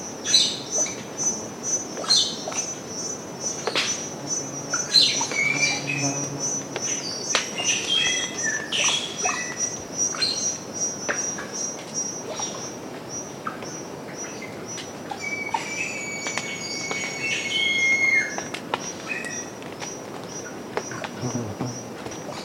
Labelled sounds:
Red-bellied Grackle (Hypopyrrhus pyrohypogaster)